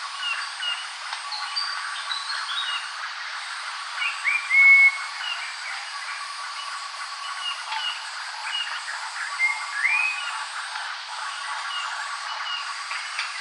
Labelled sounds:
Tanzanian Illadopsis (Illadopsis distans)
- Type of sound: song